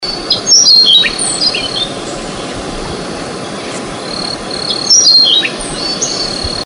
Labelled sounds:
Orange-billed Nightingale-Thrush (Catharus aurantiirostris)
- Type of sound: song
- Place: Rio Blanco, Manizales, Caldas, Colombia
- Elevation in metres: 2200
- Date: 2007-11-10 18:00